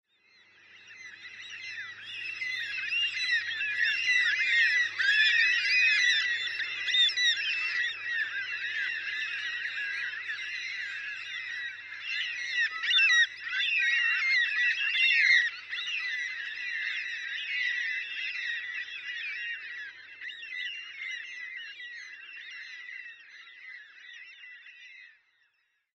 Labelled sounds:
Carnaby's Black Cockatoo (Zanda latirostris)
- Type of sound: call, calls
- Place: Brand Highway, Red Gully, Western Australia, Australia
- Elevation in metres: 110
- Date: 2012-05-09 12:22
- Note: Same birds as XC 107823. Flock of about 200 birds foraging on both sides of the road, some in trees, some on ground.Recording equipment: Telinga Pro 7 Dat Mic, Sound Devices 702